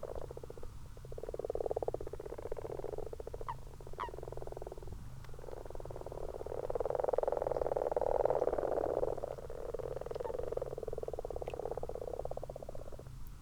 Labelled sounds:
Common Frog (Rana temporaria)
- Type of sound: advertisement call